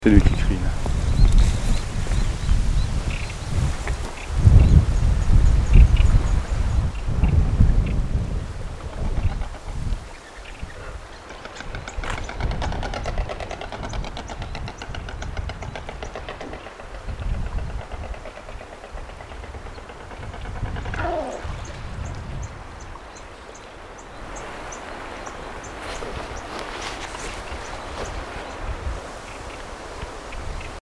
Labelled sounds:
Cobb's Wren (Troglodytes cobbi)
- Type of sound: call
- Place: Carcass Island, Falkland Islands, United Kingdom
- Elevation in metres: 10
- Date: 2015-12-21 11:00